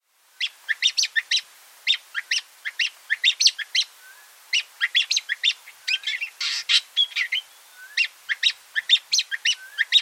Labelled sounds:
Southern Fiscal (Lanius collaris)
- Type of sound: song
- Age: adult
- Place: Sibuya Private Reserve, Kenton on Sea, Eastern Cape, South Africa
- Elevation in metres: 40
- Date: 2019-12-01 09:45
- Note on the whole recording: Calling from a bush, imitating Spur-winged Goose, Black-headed Oriole and Cape White-eye, in between its own song